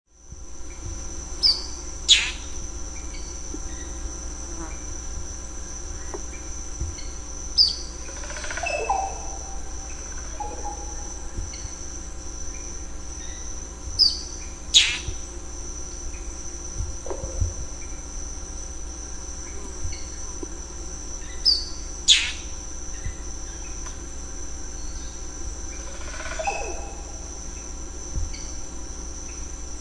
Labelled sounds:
Red-headed Manakin (Ceratopipra rubrocapilla)
- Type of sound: song
- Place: Pampa Juliaca, Pampas del Heath, Madre de Dios, Peru
- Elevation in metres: 200
- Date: 2011-06-05 15:20
- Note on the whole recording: Male after playback. 7 m. up in midstory of terra firme forest between Rio Heath and Pampa Juliaca. Starts with two-noted song, then just the first note after 1st minute of cut